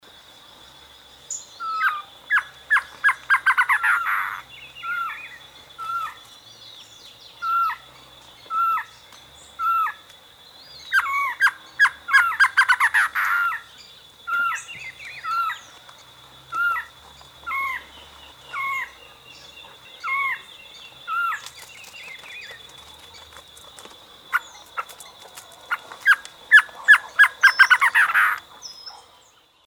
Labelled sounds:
Silvery-cheeked Antshrike (Sakesphorus cristatus)
- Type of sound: call, song
- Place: Boa Nova, BA - dry forest, Brazil
- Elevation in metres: 740
- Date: 2002-07-25 06:58
- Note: Edge of dry forest. Male was seen singing. Calls by two other birds, not seen. This is Call B in our DVD-ROM 'Birds of Brazil'